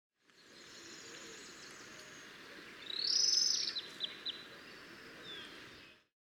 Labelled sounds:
Lark-like Brushrunner (Coryphistera alaudina)
- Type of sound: song
- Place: Taco Pozo, Chaco, Argentina
- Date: 2013-10-22 09:00